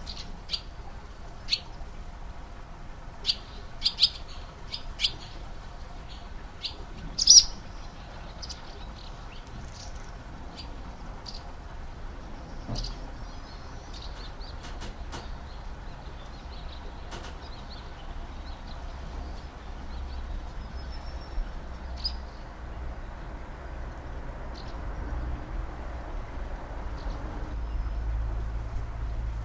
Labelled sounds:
Barn Swallow (Hirundo rustica)